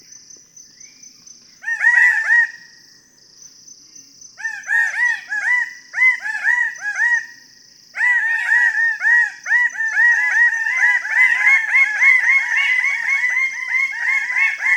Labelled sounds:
Red Bird-of-paradise (Paradisaea rubra)
- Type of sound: song